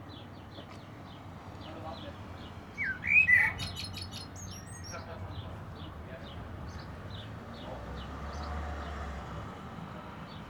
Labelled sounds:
Common Blackbird (Turdus merula)
- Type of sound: song